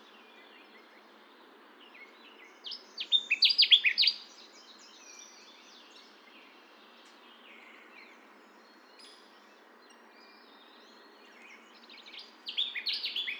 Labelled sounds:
Connecticut Warbler (Oporornis agilis)
- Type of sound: song